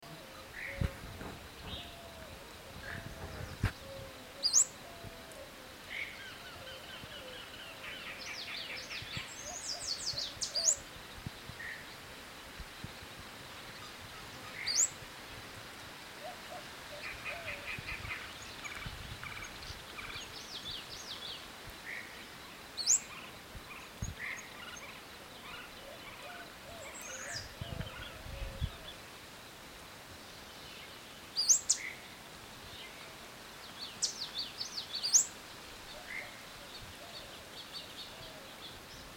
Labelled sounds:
Pacific-slope Flycatcher (Empidonax difficilis)
- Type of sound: call
- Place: Las Cienegas National Conservation Area (Empire Gulch), Pima County, Arizona, United States
- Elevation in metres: 1400
- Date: 2018-05-26 06:00
- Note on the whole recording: Bird was just 20' away from me in a small mesquite tree on the edge of a grassland where it meets a riparian wash. Many birds singing this morning. It was an adult bird during migration